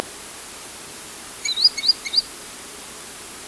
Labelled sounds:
Green Sandpiper (Tringa ochropus)
- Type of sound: flight call, nocturnal flight call
- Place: Cabranosa, Sagres, Vila do Bispo, Faro, Portugal
- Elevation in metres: 60
- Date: 2020-09-14 04:04